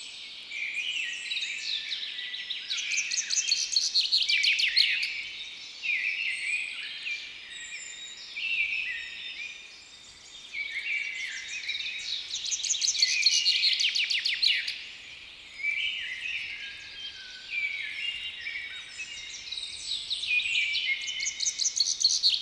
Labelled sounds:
Common Chaffinch (Fringilla coelebs)
- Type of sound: song